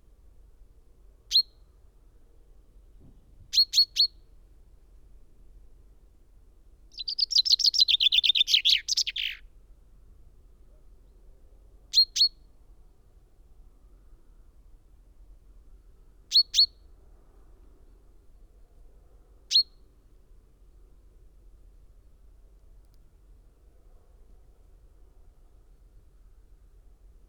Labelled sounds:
Common Chaffinch (Fringilla coelebs)